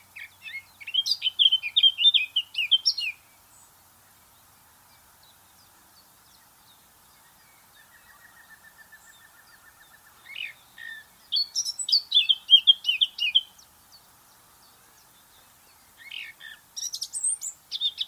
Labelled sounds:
Eurasian Blackcap (Sylvia atricapilla)
- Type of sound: song